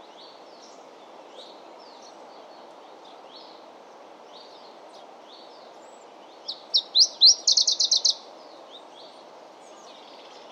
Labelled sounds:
Iberian Chiffchaff (Phylloscopus ibericus)
- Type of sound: song